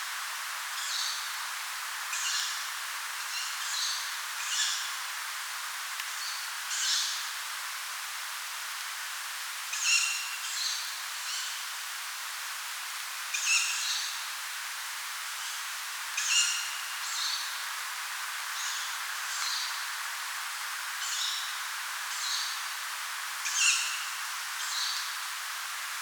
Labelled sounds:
Tawny Owl (Strix aluco)
- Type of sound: begging call